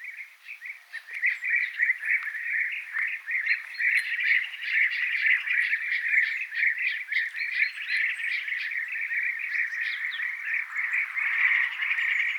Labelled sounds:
European Bee-eater (Merops apiaster)
- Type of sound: flight call